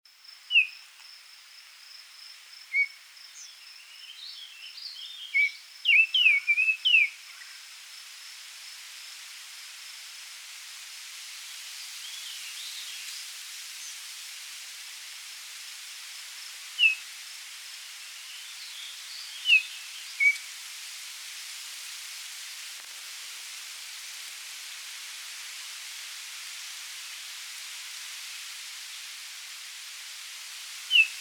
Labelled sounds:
Baltimore Oriole (Icterus galbula)
- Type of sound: call, song
- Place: Wildcat Mountain WMA, Morris Co, NJ, United States
- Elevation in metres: 280
- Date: 2012-05-12 12:50
- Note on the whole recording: Vocalizations in response to playback from adult male (different from other two recorded at this site this day) about 5-8m up in trees at opening near pond edge. At 1:29, rattle calls from the same bird